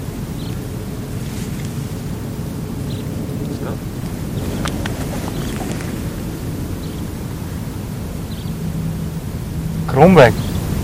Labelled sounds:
Curlew Sandpiper (Calidris ferruginea)
- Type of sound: flight call
- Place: Castricum, Bergen, Noord-Holland, Netherlands
- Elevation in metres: 10
- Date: 2016-09-07 09:25